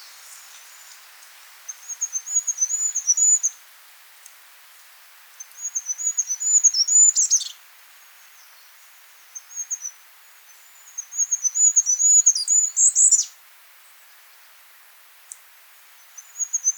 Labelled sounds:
Goldcrest (Regulus regulus)
- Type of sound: song